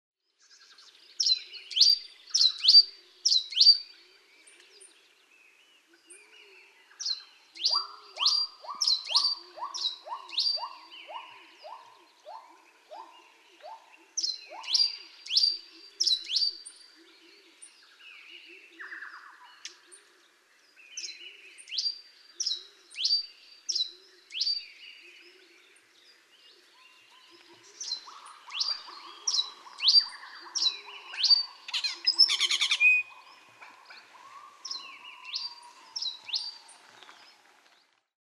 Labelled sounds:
Patagonian Sierra Finch (Phrygilus patagonicus)
- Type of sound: song
- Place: PN Puyehue-Aguas Calientes, X Región, Chile
- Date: 2018-12-03 07:00